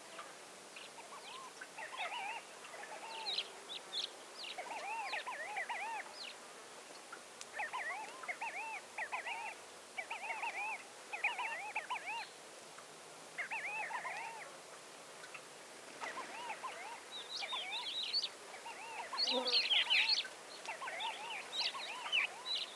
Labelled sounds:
Namaqua Sandgrouse (Pterocles namaqua)